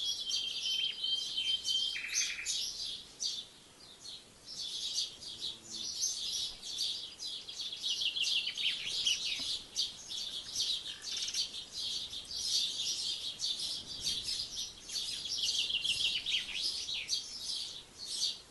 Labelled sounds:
House Sparrow (Passer domesticus)